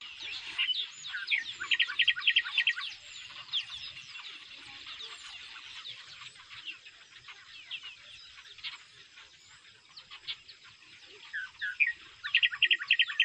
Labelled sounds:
Lesser Swamp Warbler (Acrocephalus gracilirostris)
- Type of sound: call, song
- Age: adult
- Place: Mandegee farm, oloitoktok, Kenya
- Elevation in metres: 1500
- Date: 2021-01-16 16:18
- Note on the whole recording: a bird responding to pishing